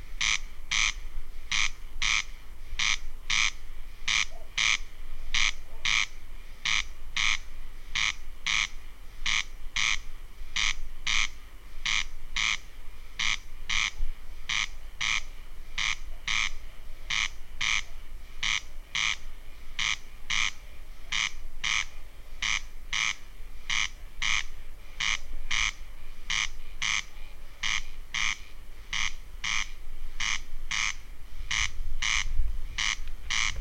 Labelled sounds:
Corn Crake (Crex crex)
- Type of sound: song